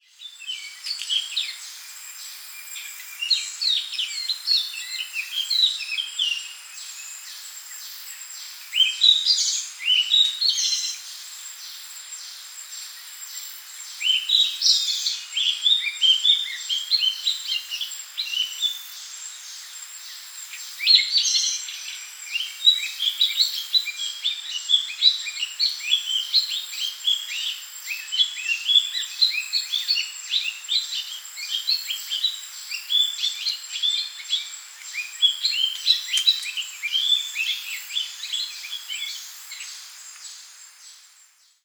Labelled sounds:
Green-backed Flycatcher (Ficedula elisae)
- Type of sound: subsong
- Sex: male
- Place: Central Catchment Nature Reserve, Singapore
- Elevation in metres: 60
- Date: 2018-04-07 08:00